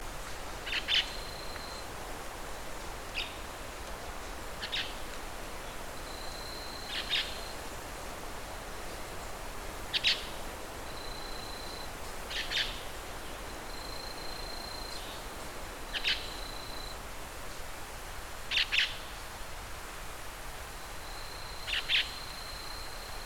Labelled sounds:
Scaly-headed Parrot (Pionus maximiliani)
- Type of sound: ID certainty 100%. (Archiv. tape 327 side A track 18 seq. A)